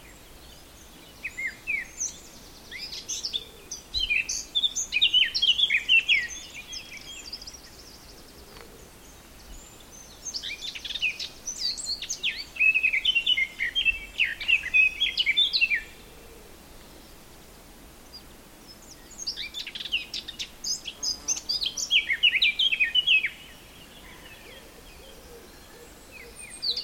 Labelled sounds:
Eurasian Blackcap (Sylvia atricapilla)
- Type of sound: song